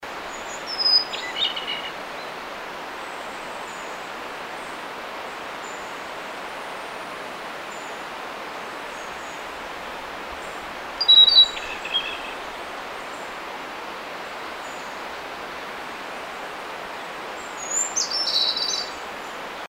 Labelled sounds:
Black-billed Nightingale-Thrush (Catharus gracilirostris)
- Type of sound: song
- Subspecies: gracilirostris
- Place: Sevegre Lodge, San Gerardo de Dota, Costa Rica
- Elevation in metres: 1700
- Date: 2012-06-30
- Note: river noise in the background